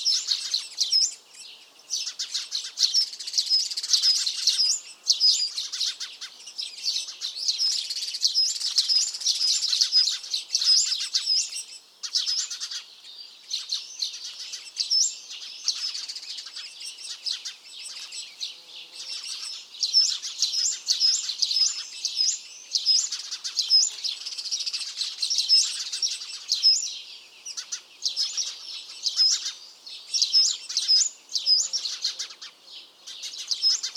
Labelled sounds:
Spanish Sparrow (Passer hispaniolensis)